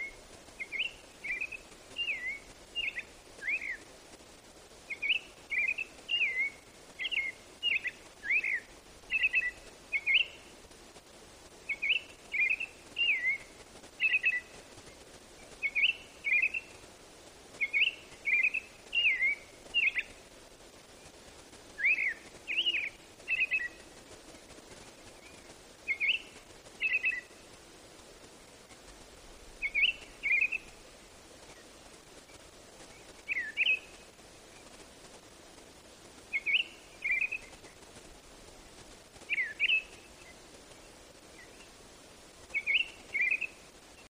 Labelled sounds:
American Robin (Turdus migratorius)